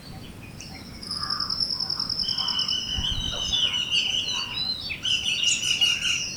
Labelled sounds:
Black-rumped Flameback (Dinopium benghalense)
- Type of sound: call
- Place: IIT Madras, Chennai, Tamil Nadu, India
- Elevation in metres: 10
- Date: 2019-04-08 06:07